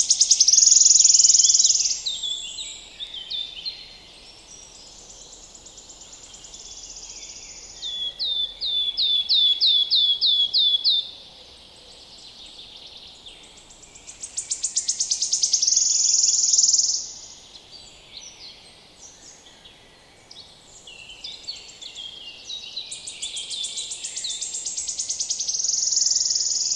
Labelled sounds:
Wood Warbler (Phylloscopus sibilatrix)
- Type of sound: song